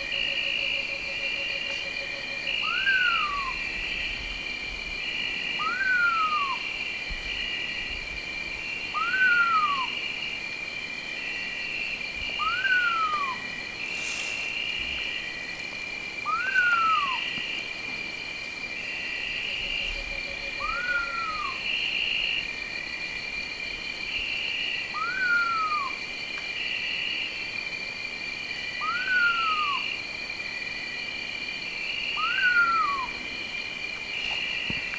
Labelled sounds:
Cinnamon Screech Owl (Megascops petersoni)